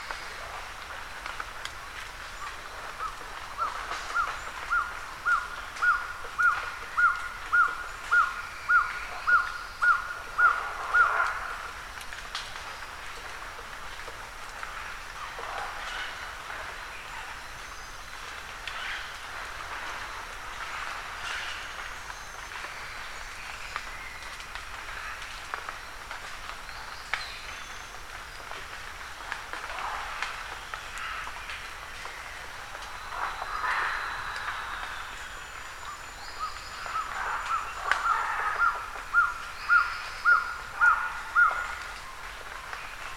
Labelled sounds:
Amazonian Trogon (Trogon ramonianus)
- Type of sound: song
- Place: Rio Cristalino Jungle Lodge, Mato Grosso, Brazil
- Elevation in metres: 200
- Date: 2005-07-26 09:45
- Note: ID certainty 100%. (Archiv. tape 375 side B track 37 seq. A)